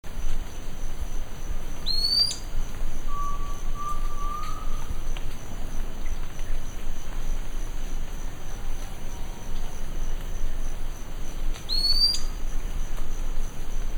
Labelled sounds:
White-lored Tyrannulet (Ornithion inerme)
- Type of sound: call
- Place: Caseara, State of Tocantins, Brazil
- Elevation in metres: 180
- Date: 2018-11-24 09:00
- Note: in a cerrado/ semideciduous forest